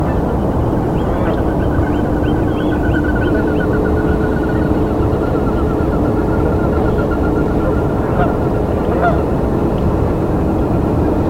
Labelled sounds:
Common Goldeneye (Bucephala clangula)
- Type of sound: wing noise
- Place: Michigan, Belle Isle, United States
- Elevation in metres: 175
- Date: 2007-02-21